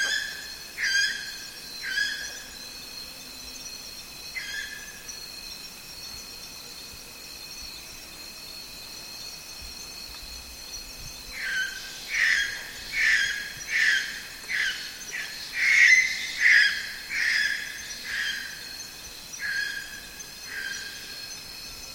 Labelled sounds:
Sulawesi Masked Owl (Tyto rosenbergii)
- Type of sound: call